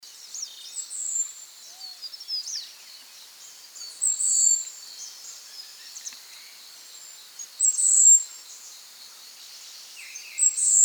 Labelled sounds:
Long-tailed Bush Warbler (Locustella caudata)
- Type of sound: song
- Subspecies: unknown
- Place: New Bataan, Compostela Valley, Davao Region, Philippines
- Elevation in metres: 1300
- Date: 2020-02-15 06:50